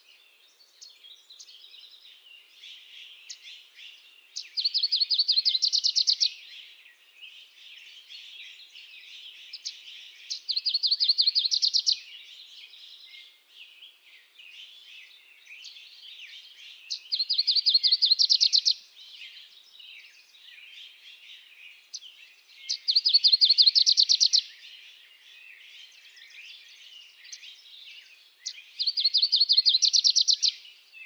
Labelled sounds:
Grace's Warbler (Setophaga graciae)